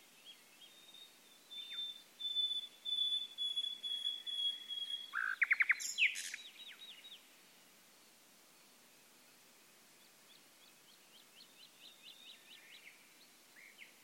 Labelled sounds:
Common Nightingale (Luscinia megarhynchos)
- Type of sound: song